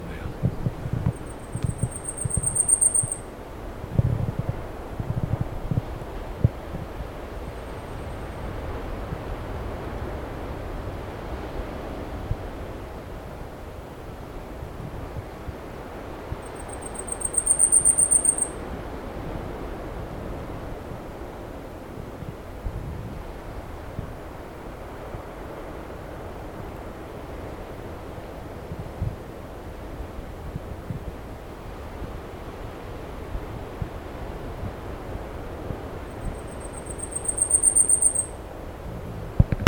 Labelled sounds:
Blackpoll Warbler (Setophaga striata)
- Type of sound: song
- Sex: male
- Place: Seal Island, Yarmouth County, Nova Scotia, Canada
- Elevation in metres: 10
- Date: 2016-06-04 08:40
- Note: Recorded on Seal Island. GARY